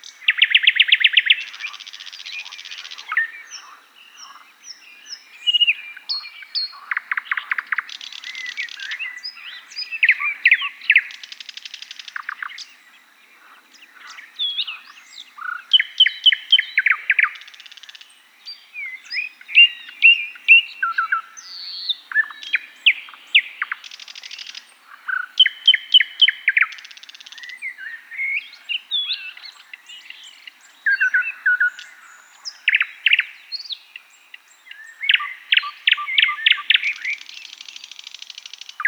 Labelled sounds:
Thrush Nightingale (Luscinia luscinia)
- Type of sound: song